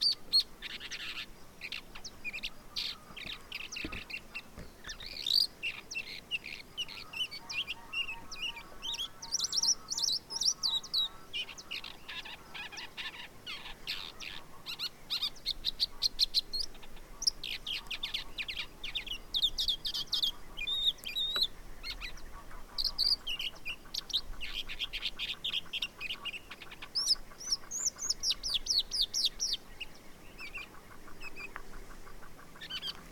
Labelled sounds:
White-banded Mockingbird (Mimus triurus)
- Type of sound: song